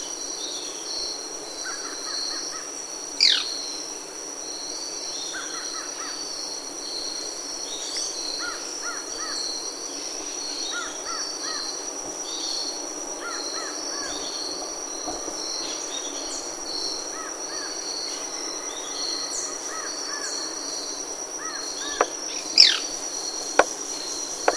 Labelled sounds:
White-bearded Manakin (Manacus manacus)
- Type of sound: call